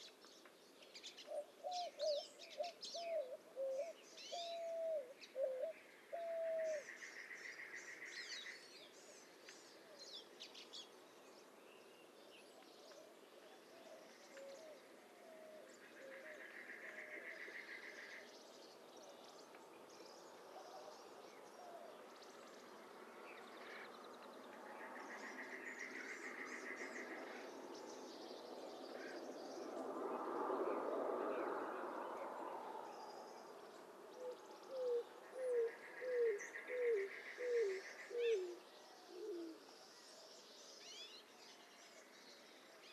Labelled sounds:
Greater Roadrunner (Geococcyx californianus)
- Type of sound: song